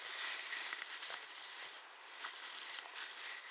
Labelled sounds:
Olive-backed Pipit (Anthus hodgsoni)
- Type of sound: call, flight call
- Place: Ouessant, Finistère, Bretagne, France
- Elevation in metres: 10
- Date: 2017-10-31 13:00